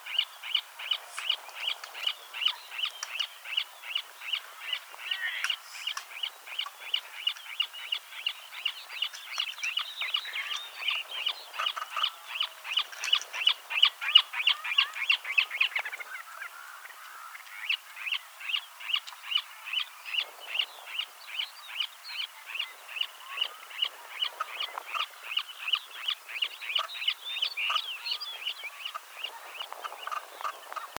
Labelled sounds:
Semipalmated Plover (Charadrius semipalmatus)
- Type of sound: Flight display